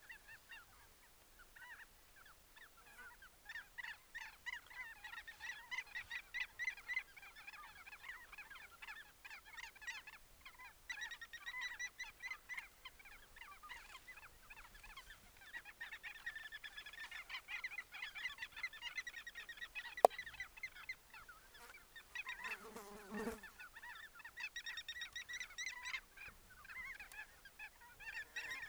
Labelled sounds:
Crab-plover (Dromas ardeola)
- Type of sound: call